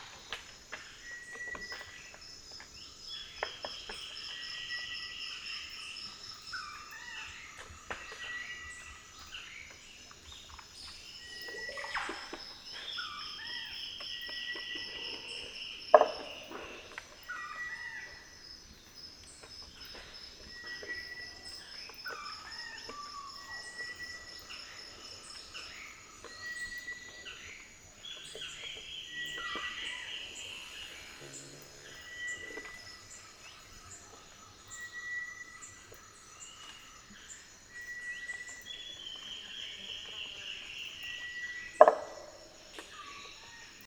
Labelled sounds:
Red-necked Woodpecker (Campephilus rubricollis)
- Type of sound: drumming